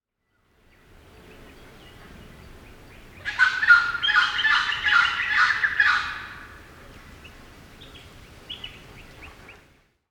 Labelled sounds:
Red Wattlebird (Anthochaera carunculata)
- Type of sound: song
- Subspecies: carunculata
- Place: Kings Plains National Park, New South Wales, Australia
- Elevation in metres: 900
- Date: 2018-09-11 08:30